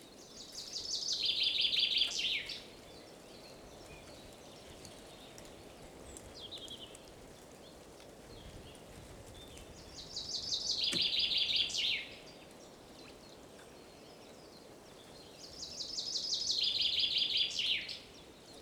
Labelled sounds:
Common Chaffinch (Fringilla coelebs)
- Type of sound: song